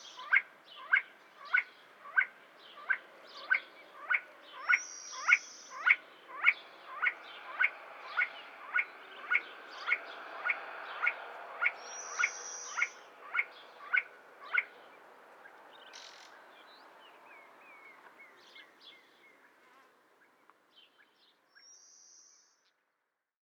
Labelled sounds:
See-see Partridge (Ammoperdix griseogularis)
- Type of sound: song